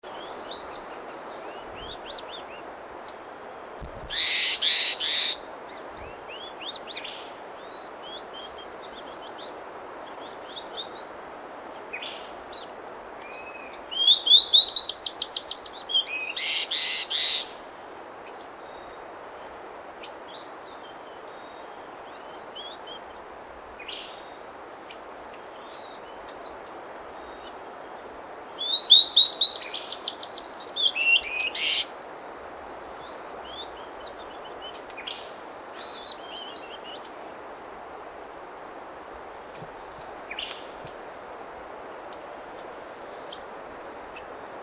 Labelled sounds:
Bicolored Antbird (Gymnopithys bicolor)
- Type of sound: song
- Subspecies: olivascens
- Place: Los Cusingos, Alexander Skutch Farm, Costa Rica
- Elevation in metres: 150
- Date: 2012-07-07